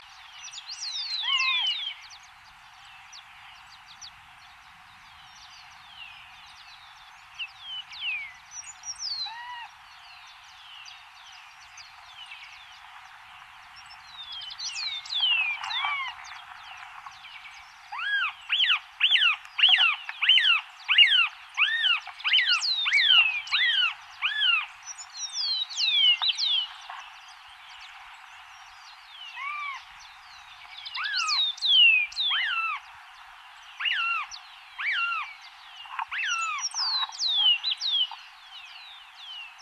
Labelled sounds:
Thick-billed Miner (Geositta crassirostris)
- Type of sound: call
- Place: Lomas de Lachay, Lima, Peru
- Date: 2008-07-23 09:00
- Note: ID certainty 100%. (Archiv. tape 531 side A track 61 seq. A)